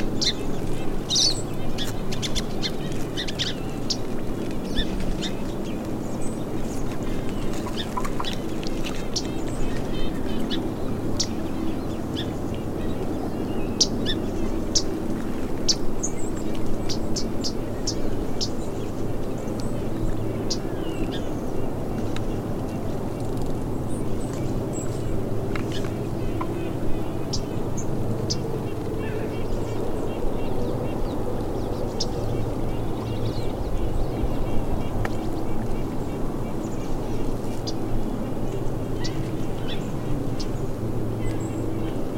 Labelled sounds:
Common Yellowthroat (Geothlypis trichas)